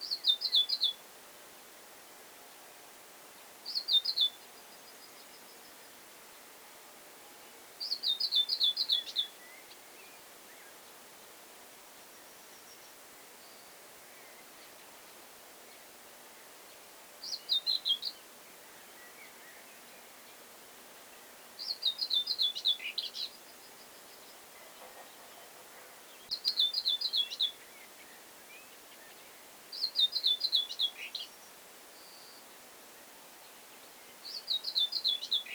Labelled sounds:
Common Whitethroat (Curruca communis)
- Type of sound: song